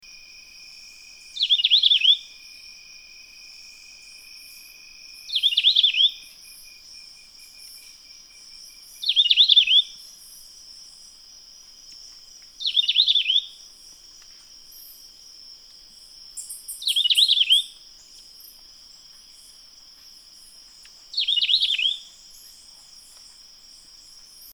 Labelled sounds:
Rufous-naped Greenlet (Pachysylvia semibrunnea)
- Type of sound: song
- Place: RNA Arrierito Antioqueño, Anorí, Antioquia, Colombia
- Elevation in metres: 1700
- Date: 2011-06-16 14:40